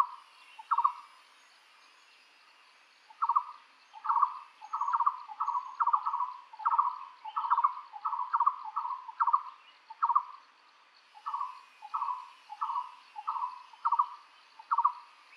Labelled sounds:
Blue-throated Barbet (Psilopogon asiaticus)
- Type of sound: song